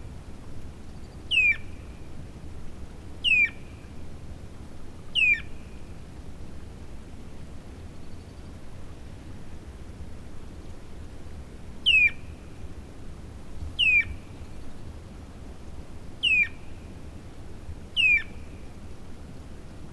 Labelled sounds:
Tawny Antpitta (Grallaria quitensis)
- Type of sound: song